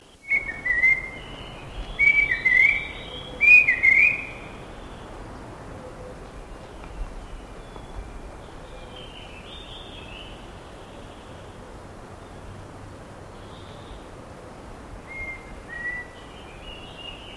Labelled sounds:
Rusty-breasted Cuckoo (Cacomantis sepulcralis)
- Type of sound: song
- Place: Java; Cibodas, Indonesia
- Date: 1999-05-08
- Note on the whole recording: Previously published on AVoCet as AV4894. Certainty: 100%. ID determined by: unseen; matches previous. GPS: Estimate from GoogleEarth. both song types